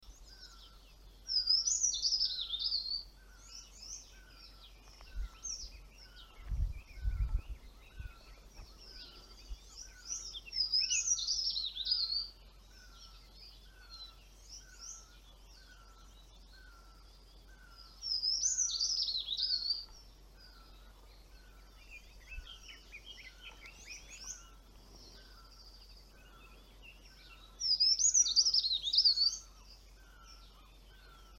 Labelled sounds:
Scaly-breasted Cupwing (Pnoepyga albiventer)
- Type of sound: song
- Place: Loleygaon, West Bengal, India
- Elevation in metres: 1700
- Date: 2018-04-16 05:36